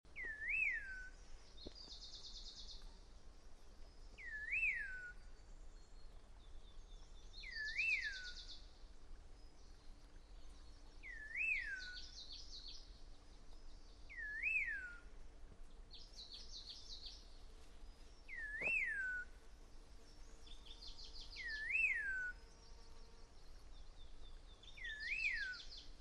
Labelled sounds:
Red-winged Laughingthrush (Trochalopteron formosum)
- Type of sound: song
- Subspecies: formosum
- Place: Longcanggou, Yingjing, Sichuan, China
- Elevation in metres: 2250
- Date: 2016-06-08 10:30
- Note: Different individual to XC323811